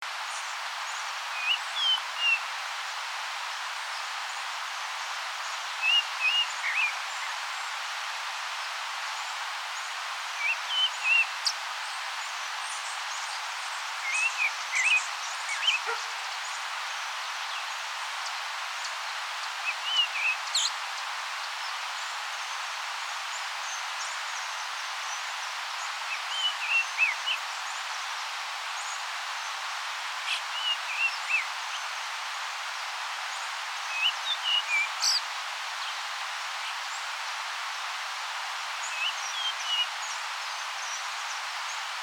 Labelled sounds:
Chiguanco Thrush (Turdus chiguanco)
- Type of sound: song
- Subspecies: chiguanco
- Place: Lamay, Peru
- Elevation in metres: 3060
- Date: 2010-01-15 07:30